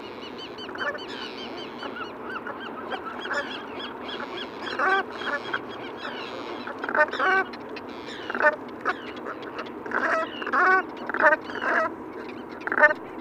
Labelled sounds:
Brant Goose (Branta bernicla)
- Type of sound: call